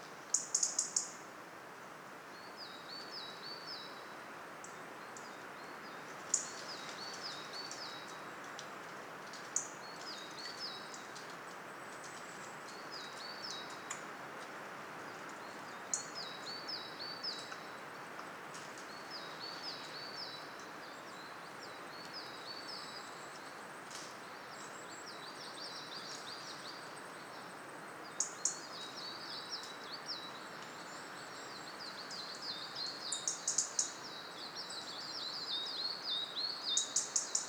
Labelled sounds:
European Robin (Erithacus rubecula)
- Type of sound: call